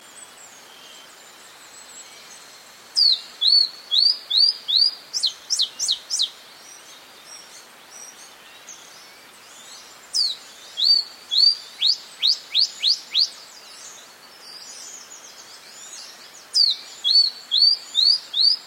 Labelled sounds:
White-rimmed Brushfinch (Atlapetes leucopis)
- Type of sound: dawn song, song
- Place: La Sofia road, Sucumbios, Ecuador
- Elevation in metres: 2400
- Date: 2015-09-27 06:15
- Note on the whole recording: Along a road through temperate forest. An amazing 15 singing birds counted along 3 kilometers of road around dawn! 2-3 birds audible all the time